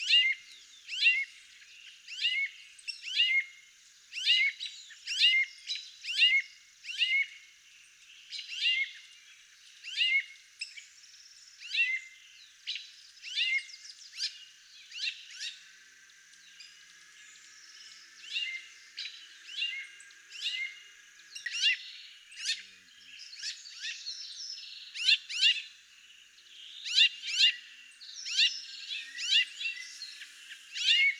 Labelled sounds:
White-throated Thrush (Turdus assimilis)
- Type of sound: call
- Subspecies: lygrus
- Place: Parque las maravillas, Topilejo, Mexico
- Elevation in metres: 2900
- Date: 2018-06-10 09:00